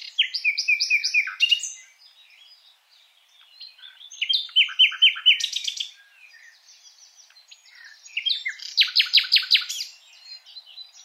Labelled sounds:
Common Nightingale (Luscinia megarhynchos)
- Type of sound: song